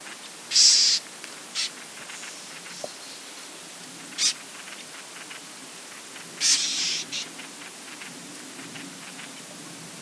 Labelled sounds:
Black-tailed Gnatcatcher (Polioptila melanura)
- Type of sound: call
- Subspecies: lucida
- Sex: female, male
- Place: Bill Williams River NWR, Arizona, United States
- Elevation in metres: 140
- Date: 2015-12-11 09:40
- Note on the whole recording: Pair moving together, mainly male calling but female can also be heard as the more distant call. Different individuals from XC302530 but territory adjacent to it. Area of palo verdes and mesquite on edge of large riparian forest. Recording amplified and high and low pass filters used